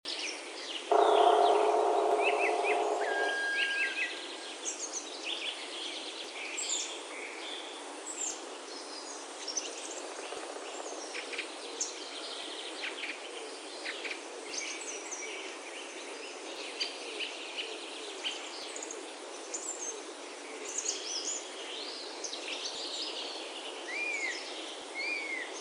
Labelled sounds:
Black Woodpecker (Dryocopus martius)
- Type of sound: drumming
- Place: Augsburg, Siebentischwald, (ObgaWe), Germany
- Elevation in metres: 500
- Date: 2013-04-06 08:00
- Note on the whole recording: in mixed forest - sound was trapped ...habi: 'Obstga.we-Wald-Süd 2' bird belaongs to: XC129312 --- at the end song of Picus viridis